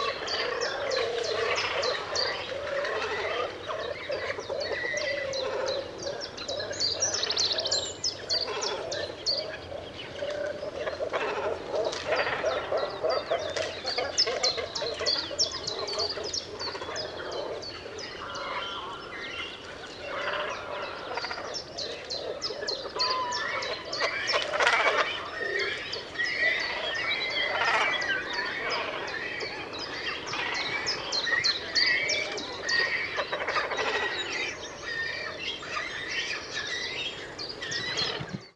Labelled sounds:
Great Cormorant (Phalacrocorax carbo)